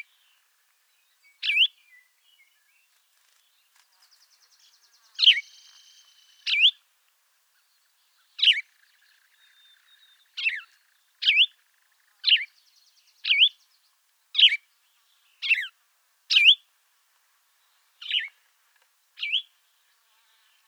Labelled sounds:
Grey Vireo (Vireo vicinior)
- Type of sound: song